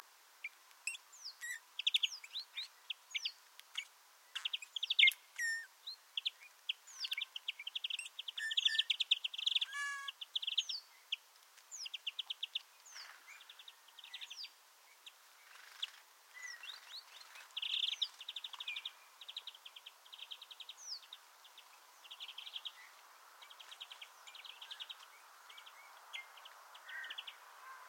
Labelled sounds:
European Greenfinch (Chloris chloris)
- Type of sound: song
- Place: Straumsbukta SNI, Norway
- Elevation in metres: 10
- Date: 2016-03-07 15:30
- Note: First recording with new Zoom H5 and my Telinga stereo PRO-X system handheld. Snow, -3C and overcast. Filtering High Pass 250 Hz